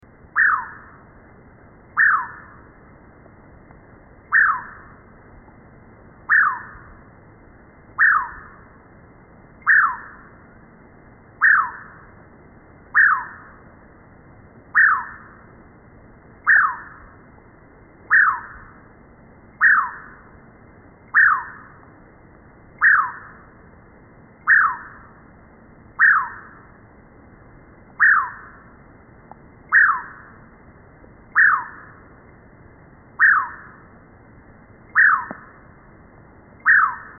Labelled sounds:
Yucatan Poorwill (Nyctiphrynus yucatanicus)
- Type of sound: song
- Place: Vigía Chico Road, Quintana Roo, Mexico
- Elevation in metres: 35
- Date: 2006-05-02 8:10
- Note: filtered; in response to playback